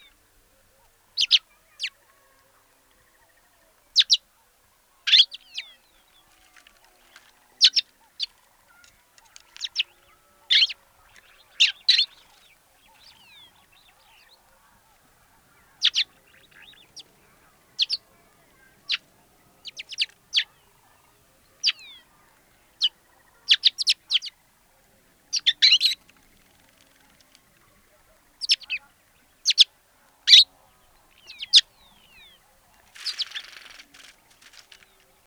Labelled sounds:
Shelley's Sparrow (Passer shelleyi)
- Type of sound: call